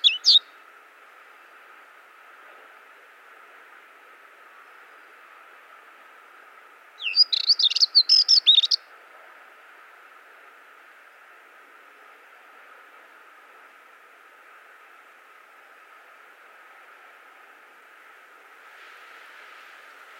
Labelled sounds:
Spectacled Warbler (Curruca conspicillata)
- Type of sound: song